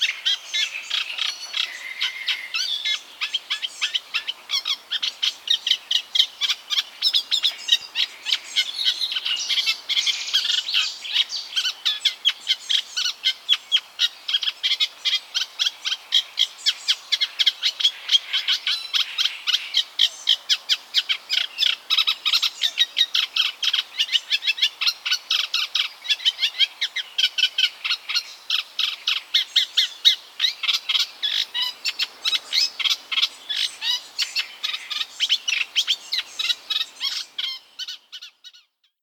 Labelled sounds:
Eurasian Reed Warbler (Acrocephalus scirpaceus)
- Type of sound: song